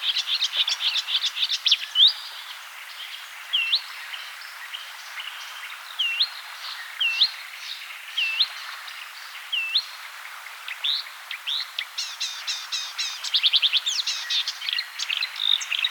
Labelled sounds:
Marsh Warbler (Acrocephalus palustris)
- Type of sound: song